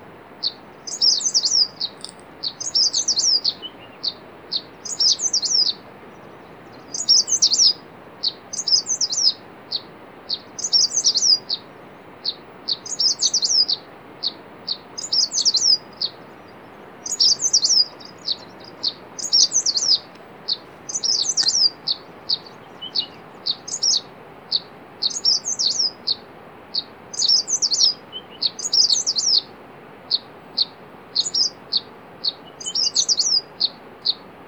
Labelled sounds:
Grey-hooded Warbler (Phylloscopus xanthoschistos)
- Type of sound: song